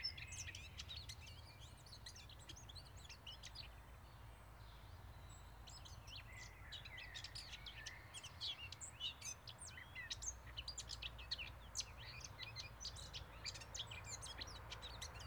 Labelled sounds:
Eurasian Blackcap (Sylvia atricapilla)